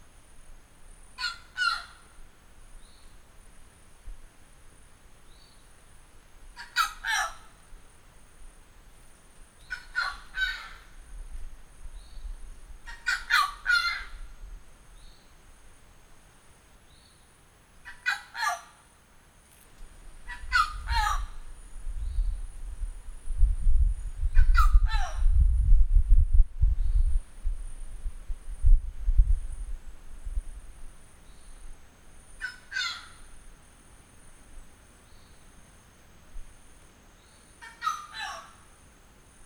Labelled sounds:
Red-throated Caracara (Ibycter americanus)
- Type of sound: song